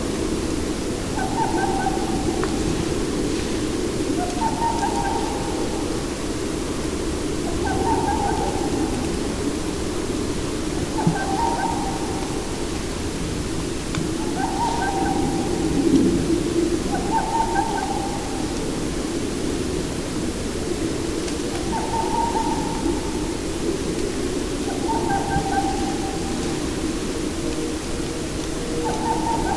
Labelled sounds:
Boreal Owl (Aegolius funereus)
- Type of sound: song